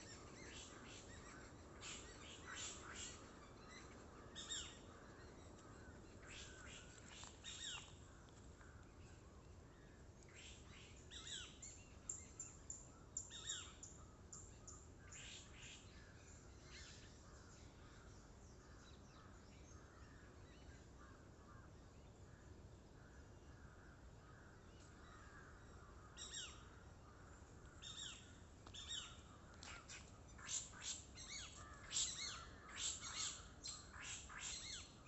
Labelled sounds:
Greater Racket-tailed Drongo (Dicrurus paradiseus)
- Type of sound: call, song
- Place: Thane, Thane, Maharashtra, India
- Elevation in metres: 150
- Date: 2020-12-30 08:00